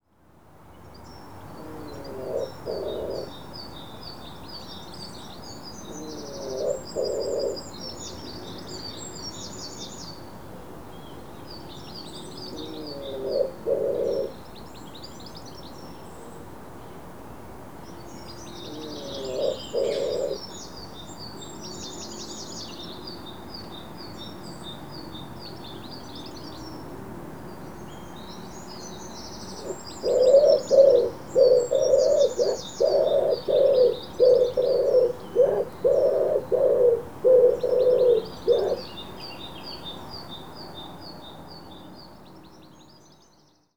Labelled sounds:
Common Wood Pigeon (Columba palumbus)
- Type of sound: song, subsong
- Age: adult
- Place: Kew Gardens Lion Gate (Stop P) (near Richmond), Greater London, England, United Kingdom
- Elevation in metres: 10
- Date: 2023-04-29 07:30
- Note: Four throaty descending hums followed by the 14 notes of the typical rhythmic call at the end